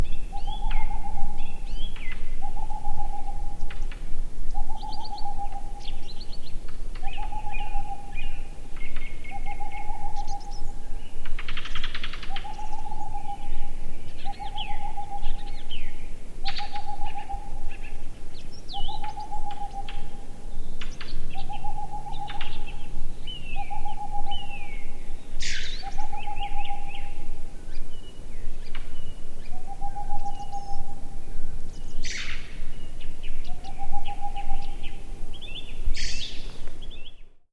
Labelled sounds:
Boreal Owl (Aegolius funereus)
- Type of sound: song
- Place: Le Chenit, Jura-Nord vaudois District, Vaud, Switzerland
- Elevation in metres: 1100
- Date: 2014-03-29 19:30